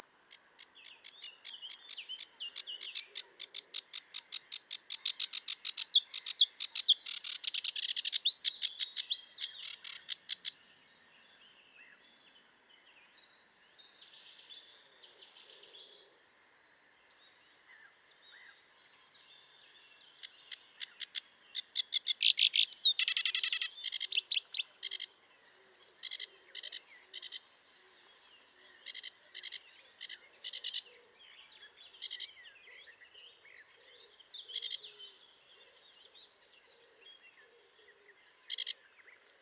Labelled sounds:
Sedge Warbler (Acrocephalus schoenobaenus)
- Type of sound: song
- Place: Arrondissement d’Ath (near Bernissart), Hainaut, Wallonia, Belgium
- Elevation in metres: 20
- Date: 2021-05-21 10:30